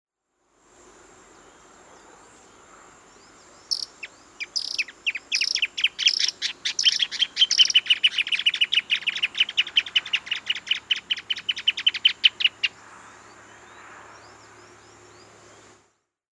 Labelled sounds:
Band-tailed Hornero (Furnarius figulus)
- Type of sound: song
- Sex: female, male
- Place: Pojuca, Bahia, Brazil
- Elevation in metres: 80
- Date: 2017-12-13 16:00